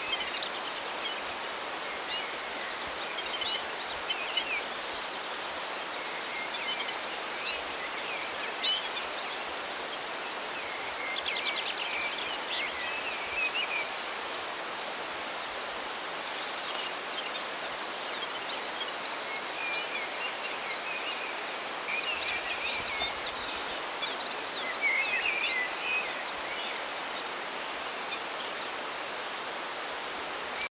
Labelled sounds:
Citril Finch (Carduelis citrinella)